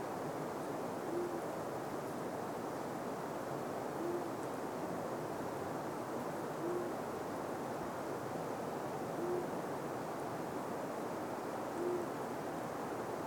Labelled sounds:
Long-eared Owl (Asio otus)
- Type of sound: song